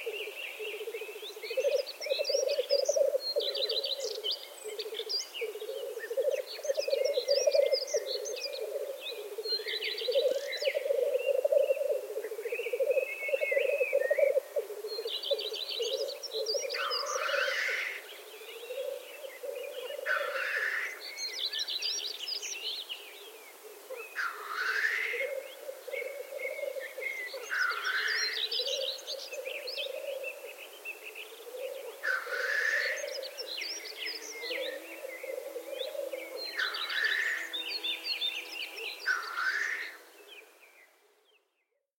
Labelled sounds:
Black Grouse (Lyrurus tetrix)
- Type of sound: song